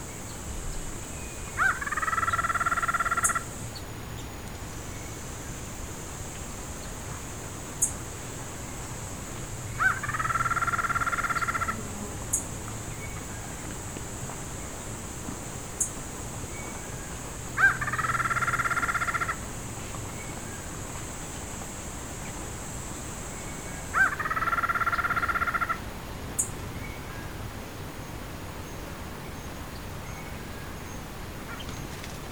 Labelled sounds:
Black-crowned Antshrike (Thamnophilus atrinucha)
- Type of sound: alarm call